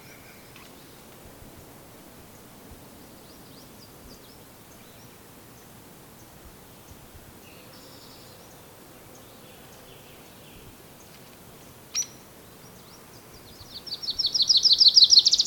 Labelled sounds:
Grace's Warbler (Setophaga graciae)
- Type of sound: song